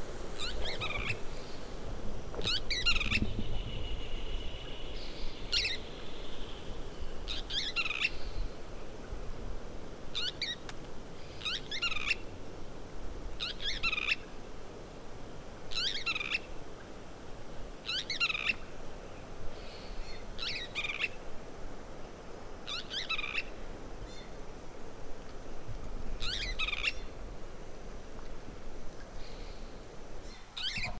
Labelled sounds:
Boat-billed Flycatcher (Megarynchus pitangua)
- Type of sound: song